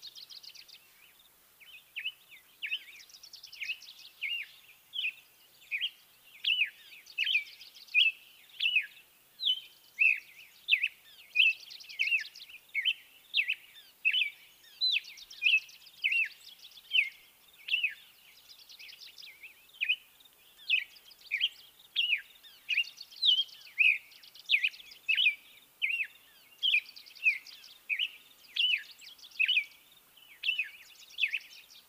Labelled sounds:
Hepatic Tanager (Piranga hepatica)
- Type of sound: song